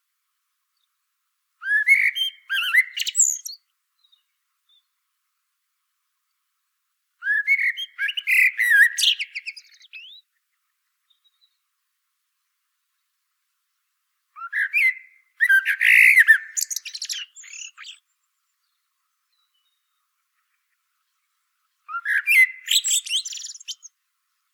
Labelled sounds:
Common Blackbird (Turdus merula)
- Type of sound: song